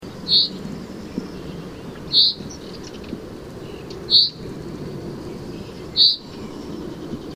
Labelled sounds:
Common Chaffinch (Fringilla coelebs)
- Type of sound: call
- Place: Aguilar de Segarra, Anoia, Catalunya, Spain
- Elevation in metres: 700
- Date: 2011-06-14 11:27